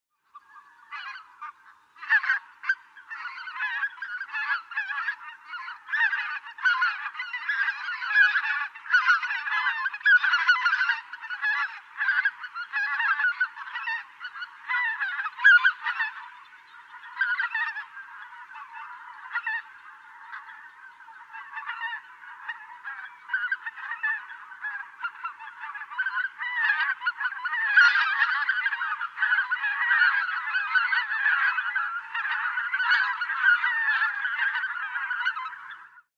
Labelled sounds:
Greater White-fronted Goose (Anser albifrons)
- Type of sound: call
- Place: Uitkerkse polders, West-Vlaanderen, Belgium
- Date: 2008-02-17 19:05